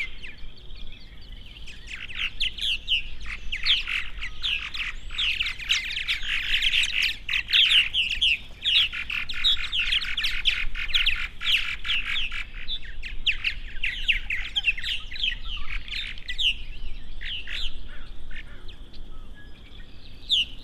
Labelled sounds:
Purple Martin (Progne subis)